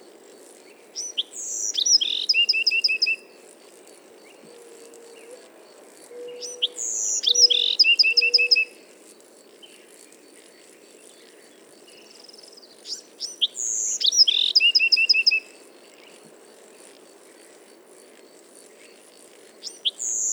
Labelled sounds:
Bewick's Wren (Thryomanes bewickii)